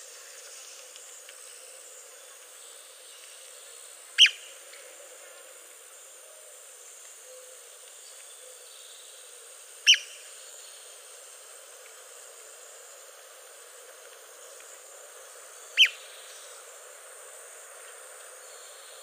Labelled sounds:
Red-cockaded Woodpecker (Leuconotopicus borealis)